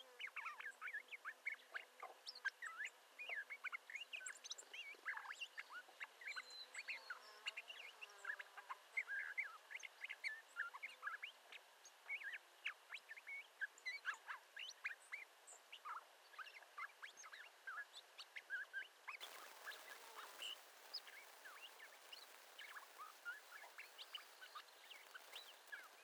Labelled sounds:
Curve-billed Thrasher (Toxostoma curvirostre)
- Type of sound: whisper song